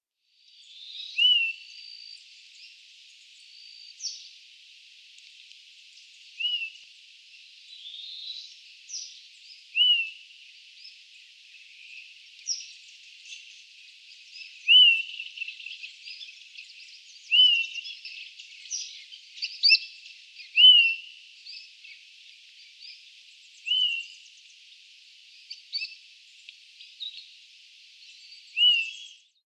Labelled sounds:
Smoke-colored Pewee (Contopus fumigatus)
- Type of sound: song
- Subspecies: fumigatus
- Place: Manu Andean Slope, Cuzco, Peru
- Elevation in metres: 1000
- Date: 2009-07-31 09:00
- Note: ID certainty 100%. (Archiv. tape 547 side A track 77 seq. A)